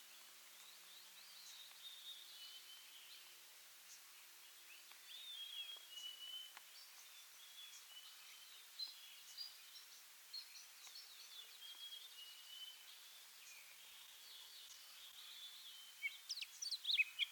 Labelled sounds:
Townsend's Solitaire (Myadestes townsendi)
- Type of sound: song